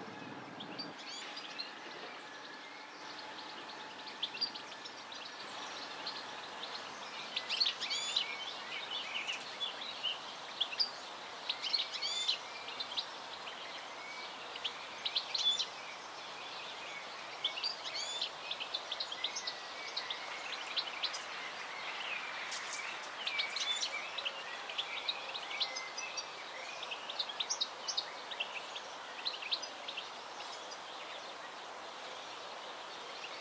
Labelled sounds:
European Goldfinch (Carduelis carduelis)